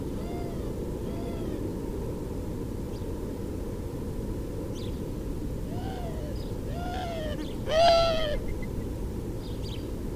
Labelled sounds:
Eurasian Collared Dove (Streptopelia decaocto)
- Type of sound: alarm call, call
- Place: Roosendaal, Roosendaal, Noord-Brabant, Netherlands
- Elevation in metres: 10
- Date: 2020-09-12 08:03